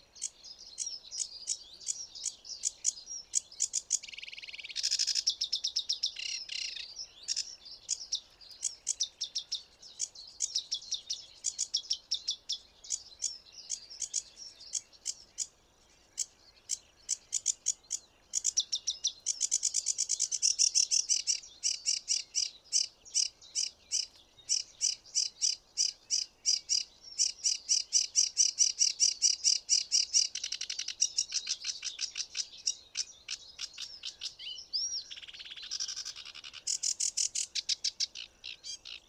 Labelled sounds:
Sedge Warbler (Acrocephalus schoenobaenus)